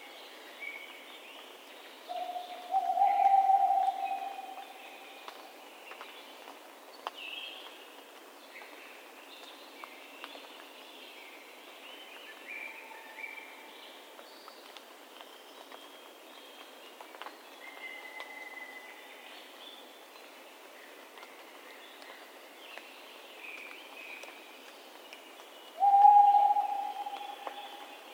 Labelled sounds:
Tawny Owl (Strix aluco)
- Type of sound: song